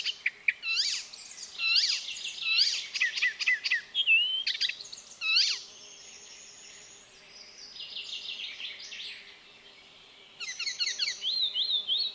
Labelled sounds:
Icterine Warbler (Hippolais icterina)
- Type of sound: song